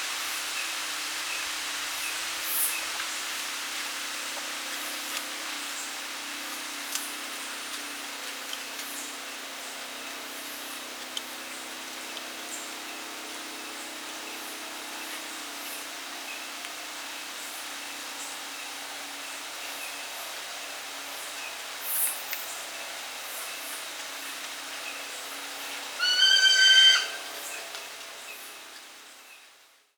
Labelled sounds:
Buffy Fish Owl (Ketupa ketupu)